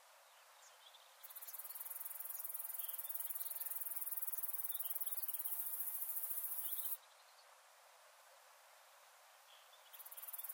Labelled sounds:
Rufous-tailed Scrub Robin (Cercotrichas galactotes)